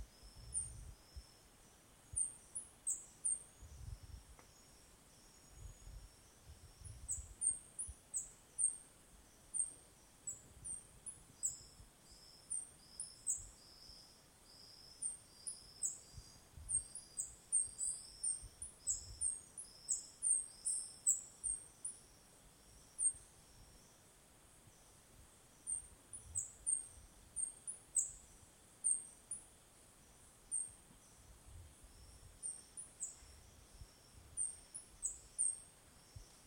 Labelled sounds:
Tooth-billed Hummingbird (Androdon aequatorialis)